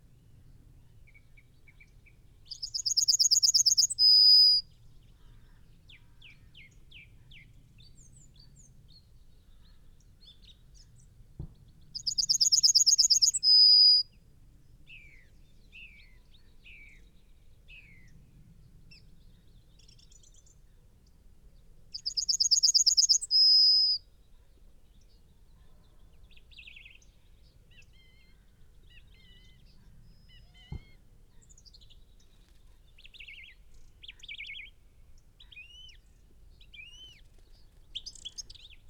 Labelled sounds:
Yellowhammer (Emberiza citrinella)
- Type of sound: song
- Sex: male
- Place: Ryedale District (near West Lutton), North Yorkshire, England, United Kingdom
- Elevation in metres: 90
- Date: 2015-03-19 06:54